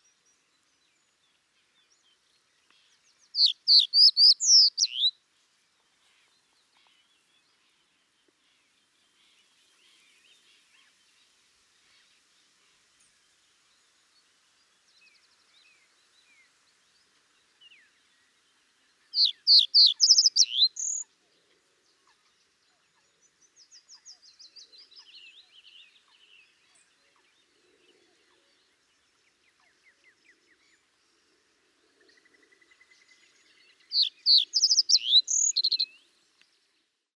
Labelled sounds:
Common Reed Bunting (Emberiza schoeniclus)
- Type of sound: song